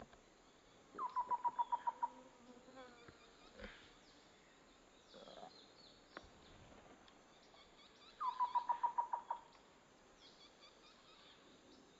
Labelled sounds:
Amazonian Antpitta (Hylopezus berlepschi)
- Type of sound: subsong
- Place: Ass. San Luis, San Ignacio, José Miguel de Velasco, Santa Cruz Department, Bolivia
- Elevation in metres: 220
- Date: 2021-05-21 16:53
- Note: Tierra firme habitat on the edge of a clearing. We did a high-pass to get rid of the noise of insects